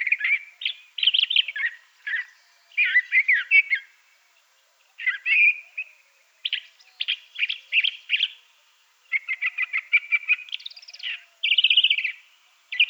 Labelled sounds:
Crissal Thrasher (Toxostoma crissale)
- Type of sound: song